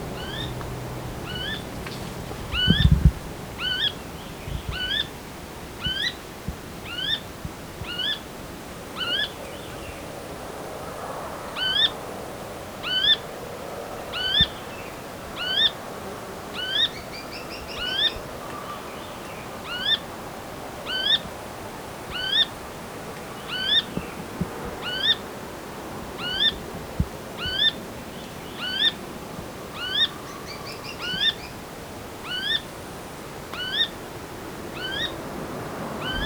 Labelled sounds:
Rufous Spinetail (Synallaxis unirufa)
- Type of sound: song
- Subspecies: ochrogaster
- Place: Trocha Mono, Reserva Abra Patricia-Alto Nieva, Amazonas, Peru
- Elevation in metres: 2300
- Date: 2022-11-14 17:00